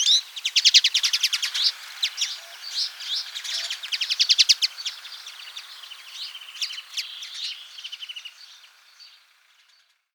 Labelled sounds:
Twite (Linaria flavirostris)
- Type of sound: song